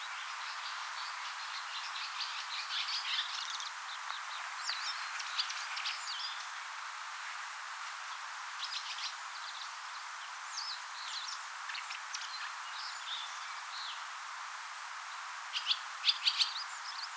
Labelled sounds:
Barn Swallow (Hirundo rustica)
- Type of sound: song
- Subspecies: tytleri
- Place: Rechka Mishiha village at Baikal Ringing Station, Tankhoy, Irkutsk, Russian Federation
- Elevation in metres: 461
- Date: 2018-05-27 07:35